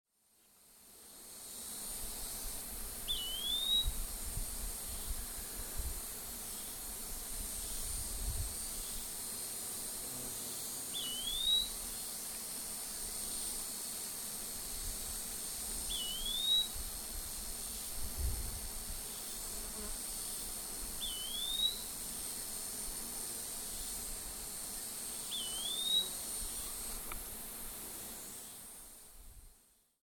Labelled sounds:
Eastern Wood Pewee (Contopus virens)
- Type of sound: call
- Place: Montaña La Estrechura o Crudeza, Guata, Olancho, Honduras
- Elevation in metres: 1400
- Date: 2013-05-05 07:00